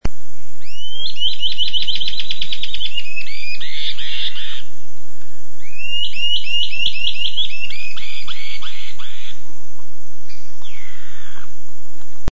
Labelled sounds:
Rufous-throated Antbird (Gymnopithys rufigula)
- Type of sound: song
- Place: Junglaven, Venezuela